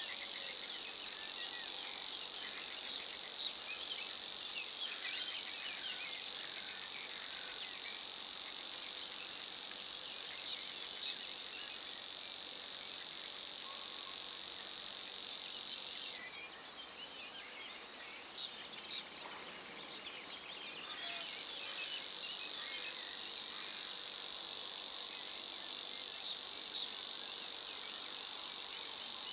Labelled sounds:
Savi's Warbler (Locustella luscinioides)